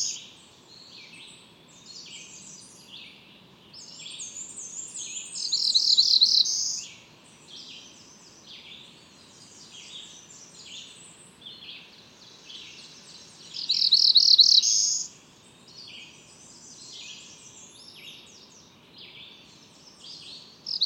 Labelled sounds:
Cerulean Warbler (Setophaga cerulea)
- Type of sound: song